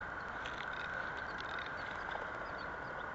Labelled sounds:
Garganey (Spatula querquedula)
- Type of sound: flight call
- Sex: male
- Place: Cheboksary, gorod Cheboksary, Chuvashia, Russian Federation
- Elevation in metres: 150
- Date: 2013-05-17 21:30